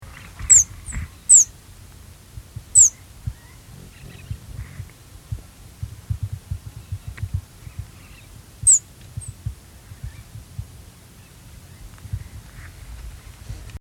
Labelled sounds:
Horned Sungem (Heliactin bilophus)
- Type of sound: call
- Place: Fazenda Duas Barras, Olhos D'Água, MG, Brazil
- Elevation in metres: 905
- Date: 2007-07-16 7:53